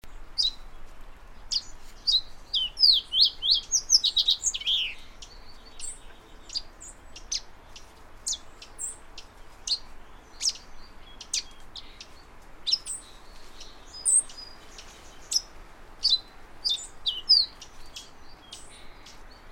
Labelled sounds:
Sooty Fox Sparrow (Passerella unalaschcensis)
- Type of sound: call, song
- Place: Swan Lake, Victoria, Vancouver Island, BC, Canada
- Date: 2012-10-07 08:36